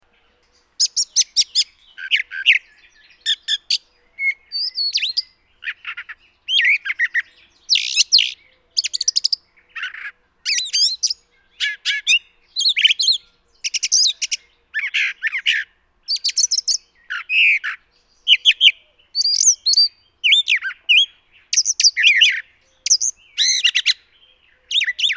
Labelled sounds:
Brown Thrasher (Toxostoma rufum)
- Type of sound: song
- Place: Lamar Community College Woods, Prowers Co., Colorado, United States
- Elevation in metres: 1100
- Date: 2012-05-04 18:00
- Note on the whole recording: natural vocalization from a bird singing from the top of a call cottonwood in a riparian corridor